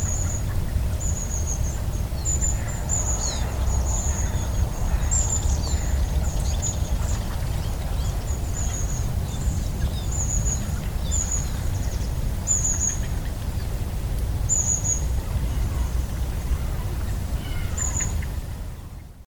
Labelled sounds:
Long-tailed Tit (Aegithalos caudatus)
- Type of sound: call